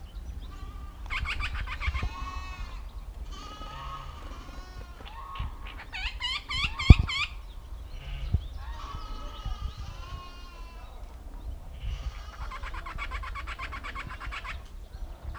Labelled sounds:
Red-throated Wryneck (Jynx ruficollis)
- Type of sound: song
- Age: adult
- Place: Eingedi, Ladybrand, Free State, South Africa
- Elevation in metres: 1600
- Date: 2023-08-16 11:00
- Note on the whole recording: Two birds calling and displaying